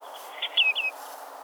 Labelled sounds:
Lesser Yellowlegs (Tringa flavipes)
- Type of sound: call
- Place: Karlsruhe (near Bruchsal), Karlsruhe, Baden-Württemberg, Germany
- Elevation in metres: 110
- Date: 2021-11-19 16:00
- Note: K1 diesjährig